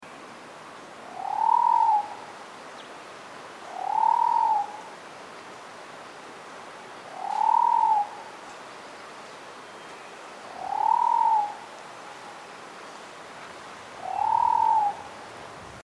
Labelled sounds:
Ruddy Pigeon (Patagioenas subvinacea)
- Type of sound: call
- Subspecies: subvinacea
- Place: Savegre Valley, Cerro de la Muerte, San José, Costa Rica
- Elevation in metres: 2400
- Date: 2019-02-15